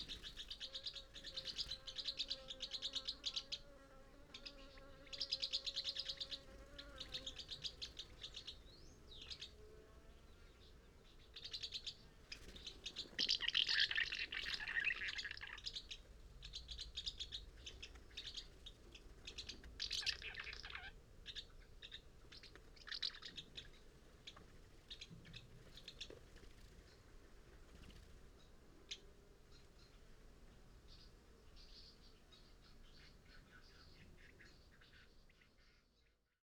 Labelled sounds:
Common House Martin (Delichon urbicum)